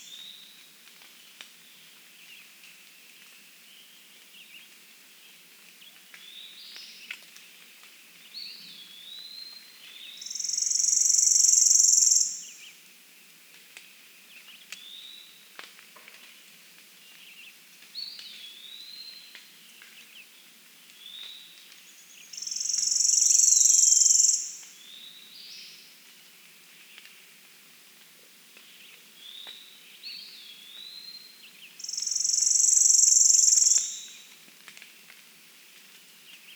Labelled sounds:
Worm-eating Warbler (Helmitheros vermivorum)
- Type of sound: song